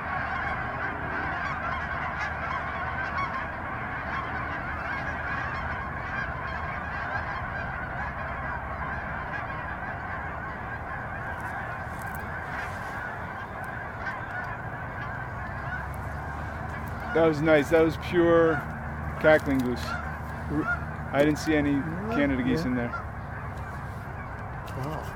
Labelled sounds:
Cackling Goose (Branta hutchinsii)
- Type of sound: flight call